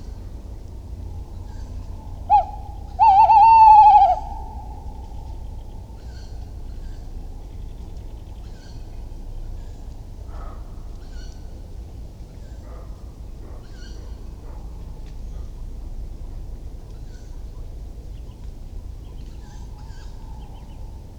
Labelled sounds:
Tawny Owl (Strix aluco)